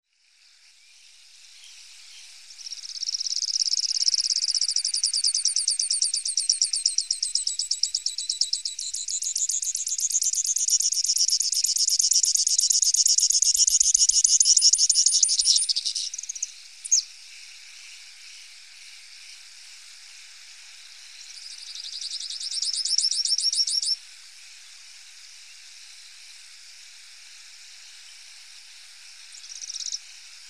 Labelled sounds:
Grassland Yellow Finch (Sicalis luteola)
- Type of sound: song
- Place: PN Lago Puelo, Chubut, Argentina